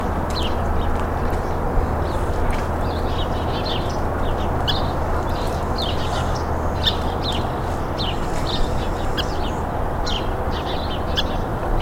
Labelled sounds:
Couch's Kingbird (Tyrannus couchii)
- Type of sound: call
- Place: Visalia, Tulare County, California, United States
- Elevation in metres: 90
- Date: 2015-12-06 07:00